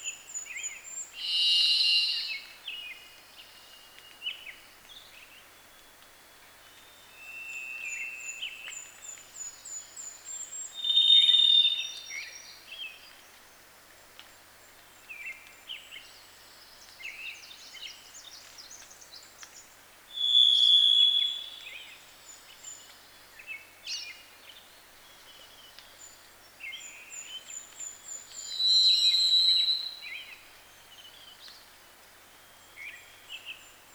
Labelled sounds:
Varied Thrush (Ixoreus naevius)
- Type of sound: song